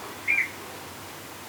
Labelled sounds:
Little Bittern (Ixobrychus minutus)
- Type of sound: flight call
- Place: Santa Maria, Mato Santo Espírito(near Tavira), Tavira, Faro, Portugal
- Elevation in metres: 30
- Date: 2019-09-01 00:30
- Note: NFC - Nocturnal Flight Call Remote station (records made during the night to detect nocturnal migrant birds) Recording setup: Zoom H1n Windscreen: Zoom WSU-1 File format: WAV 44100Hz 16bits Sound analysis software: I use Audacity to extract and edit calls